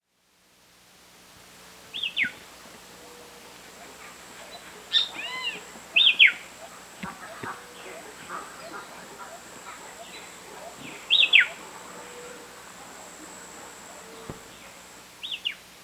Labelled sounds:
Buff-breasted Wren (Cantorchilus leucotis)
- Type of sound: call
- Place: Finca La Bretaña, Vereda Guaracuara, San Luis de Palenque, Casanare, Colombia
- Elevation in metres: 190
- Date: 2012-07-08 07:30
- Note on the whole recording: Bosque de galeria.Reference:OHMJPLDA1230